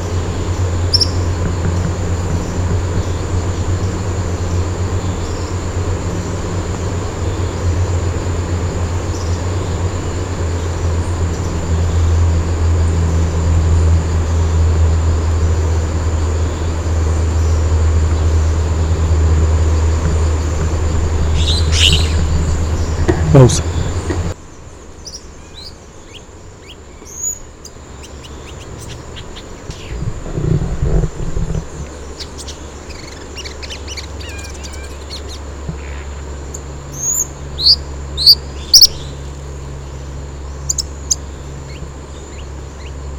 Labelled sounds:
Scaly-breasted Hummingbird (Phaeochroa cuvierii)
- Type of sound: song